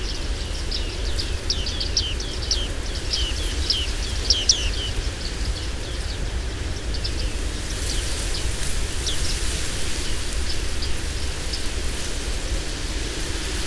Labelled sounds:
Bearded Reedling (Panurus biarmicus)
- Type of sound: call